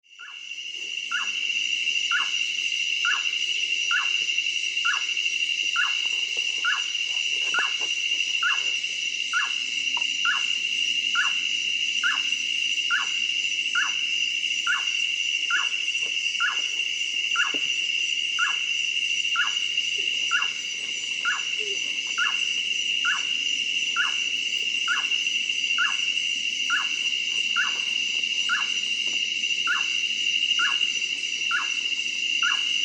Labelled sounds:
Brown Nightjar (Veles binotatus)
- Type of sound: song
- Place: Kakum NP, Ghana
- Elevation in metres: 140
- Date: 2017-11-04 18:11